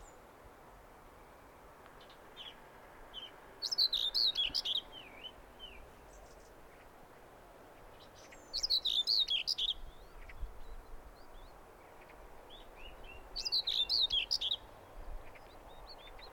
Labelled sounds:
Common Whitethroat (Curruca communis)
- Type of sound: song